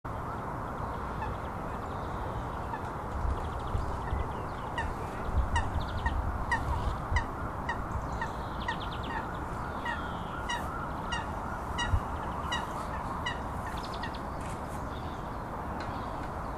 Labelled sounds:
Eurasian Coot (Fulica atra)
- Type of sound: call
- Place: parque del alamillo, sevilla, andalucía, Spain
- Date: 2014-10-25